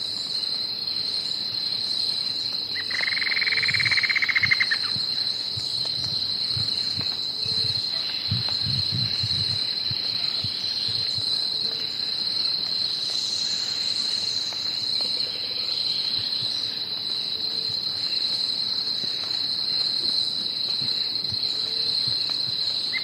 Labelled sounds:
Black-capped Antwren (Herpsilochmus atricapillus)
- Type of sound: song